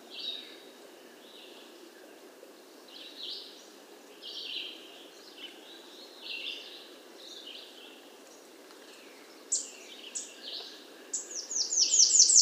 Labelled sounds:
American Redstart (Setophaga ruticilla)
- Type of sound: song